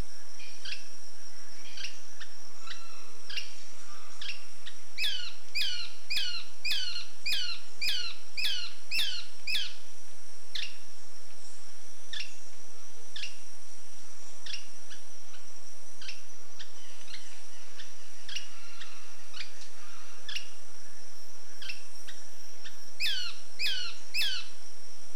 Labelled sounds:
Ochre-bellied Flycatcher (Mionectes oleagineus)